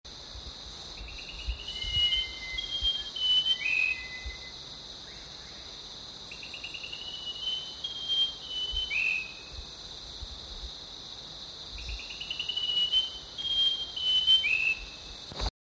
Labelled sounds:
Bicolored Scrubwren (Aethomyias nigrorufus)
- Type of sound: song
- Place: Lake Habbema trek, Snow Mountains, Papua, Indonesia
- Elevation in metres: 2700
- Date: 2002-06-12 09:00
- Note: I'm not 100% sure about the ID. The bird was very rufous below, pale rufous eye, and looked more like Rusty Mouse-Warbler (too high!). Please use this for playback to check?